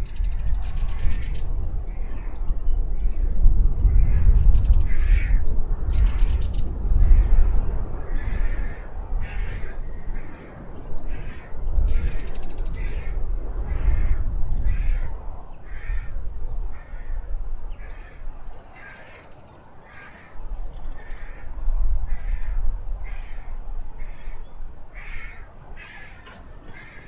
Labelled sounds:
Griffon Vulture (Gyps fulvus)